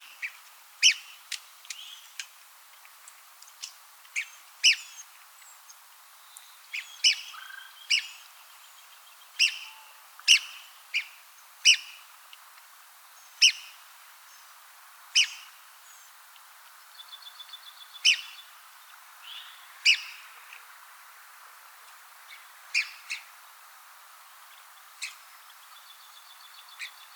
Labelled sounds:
Red-cockaded Woodpecker (Leuconotopicus borealis)
- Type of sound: call
- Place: St. Sebastian River Preserve SP, Brevard County, Florida, United States
- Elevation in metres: 10
- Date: 2017-03-20 08:00
- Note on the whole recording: Two birds foraging in pines near the nest colony